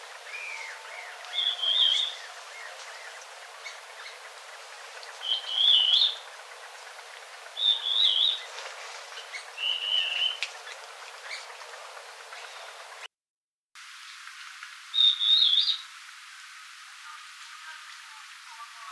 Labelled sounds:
Stripe-backed Antbird (Myrmorchilus strigilatus)
- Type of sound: song
- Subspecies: strigilatus
- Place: Boa Nova, BA - dry forest, Brazil
- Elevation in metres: 650
- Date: 2004-09-15 00:00